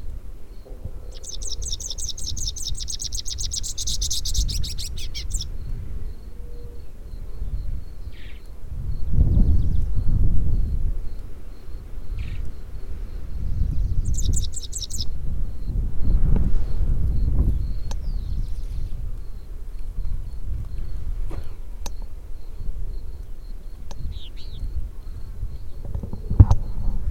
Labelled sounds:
Greater Yellow Finch (Sicalis auriventris)
- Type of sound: song